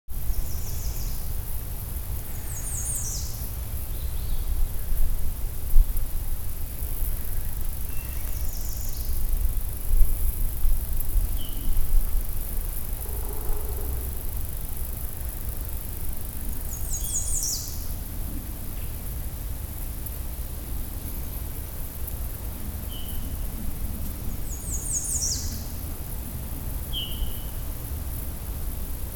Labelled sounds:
American Redstart (Setophaga ruticilla)
- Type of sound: song
- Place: Rileyville, Page County, Virginia, United States
- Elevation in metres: 850
- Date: 2023-04-29 17:26